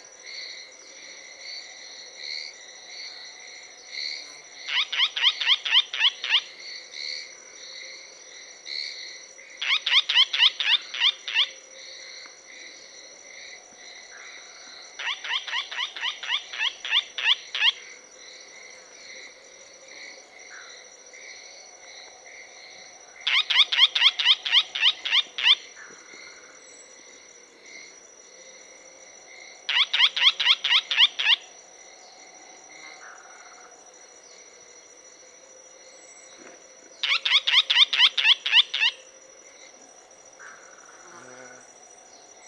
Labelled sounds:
Pale-bellied Tyrant-Manakin (Neopelma pallescens)
- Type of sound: call